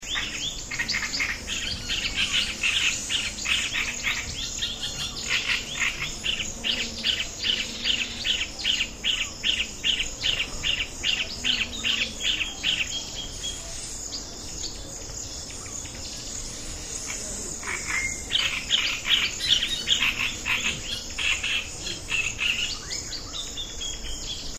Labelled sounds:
Yellow-breasted Apalis (Apalis flavida)
- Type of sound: call
- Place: South Luangwa National Park Home, Zambia
- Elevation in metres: 1200
- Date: 2007-12-16 08:45